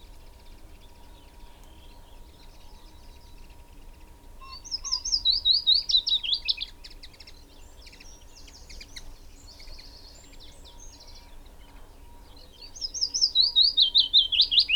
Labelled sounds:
Willow Warbler (Phylloscopus trochilus)
- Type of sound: song